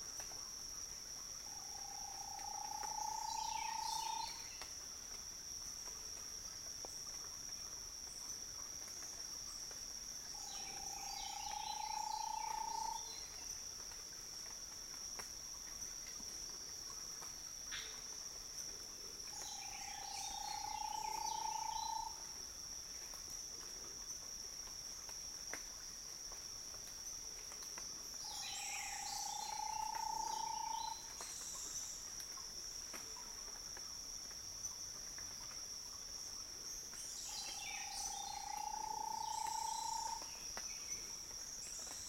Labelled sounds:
Bahia Tapaculo (Eleoscytalopus psychopompus)
- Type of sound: song